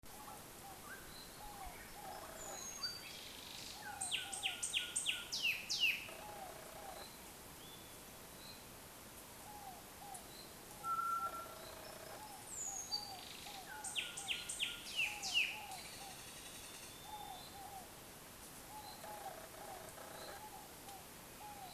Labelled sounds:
Banded Wren (Thryophilus pleurostictus)
- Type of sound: song
- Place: San Isidro, Departamento de Chinandega, Nicaragua
- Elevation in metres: 20
- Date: 2016-07-29 10:00
- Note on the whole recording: Foraging in the bushes near a river